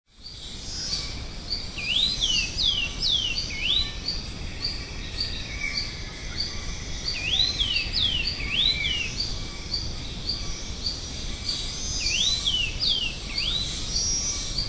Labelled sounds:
White-winged Shrike-Tanager (Lanio versicolor)
- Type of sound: song
- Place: Pantiacolla Lodge, Manu, Madre de Dios, Peru
- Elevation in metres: 450
- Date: 2010-10-05 05:20